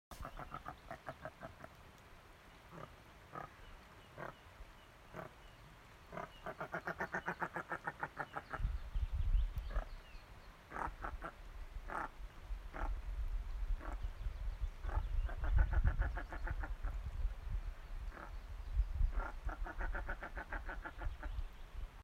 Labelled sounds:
Common Merganser (Mergus merganser)
- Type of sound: alarm call, call
- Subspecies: merganser
- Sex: female
- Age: adult
- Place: Inverdruie, Highland, Scotland, United Kingdom
- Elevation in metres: 220
- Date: 2020-06-08 17:30
- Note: A female shepherding a young brood up a small stream